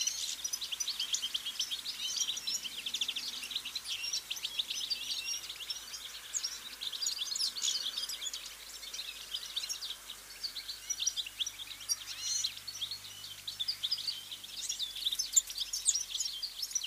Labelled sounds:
European Goldfinch (Carduelis carduelis)